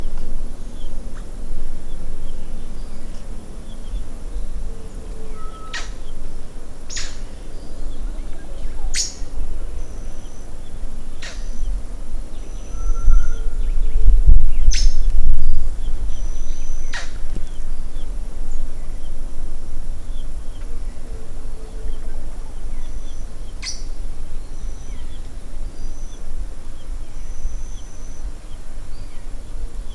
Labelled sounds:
Black-headed Saltator (Saltator atriceps)
- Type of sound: call
- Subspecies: suffuscus
- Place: Amatlan, Veracruz, Mexico
- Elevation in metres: 700
- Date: 2007-06-03 17:30